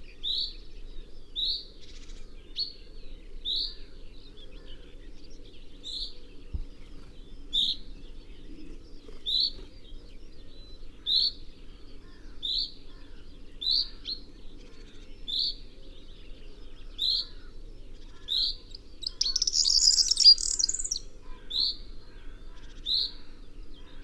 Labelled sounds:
Corn Bunting (Emberiza calandra)
- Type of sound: song